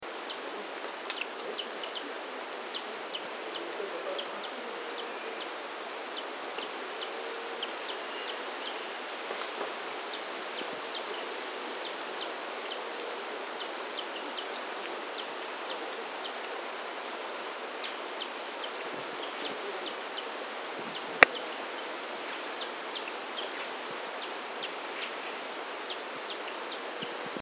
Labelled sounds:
Planalto Hermit (Phaethornis pretrei)
- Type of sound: song
- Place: Tarapoto, San Martin, Peru
- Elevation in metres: 220
- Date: 2013-09-22 15:51
- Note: ID supported by Dan Lane